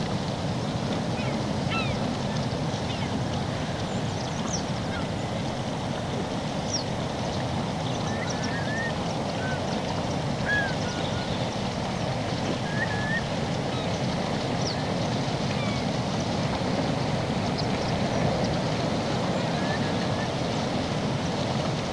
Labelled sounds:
Western Yellow Wagtail (Motacilla flava)
- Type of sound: flight call
- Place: Ireland (near Ballyvoge), Cork, County Cork, Ireland
- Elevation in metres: 50
- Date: 2021-09-06 07:30